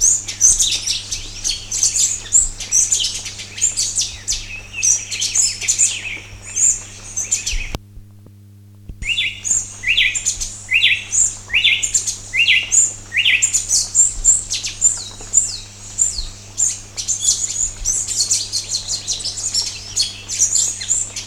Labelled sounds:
Ochre-breasted Tanager (Chlorothraupis stolzmanni)
- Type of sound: song